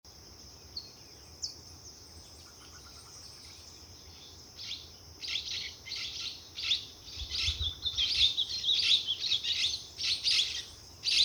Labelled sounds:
Blue-headed Parrot (Pionus menstruus)
- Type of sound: call, flight call
- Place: Finca El Placer, El Rosario, Caldas, Colombia
- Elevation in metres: 1300
- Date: 2023-01-02 07:30